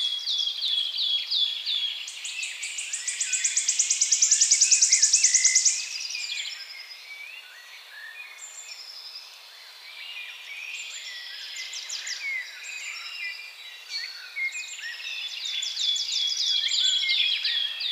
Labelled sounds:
Wood Warbler (Phylloscopus sibilatrix)
- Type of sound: song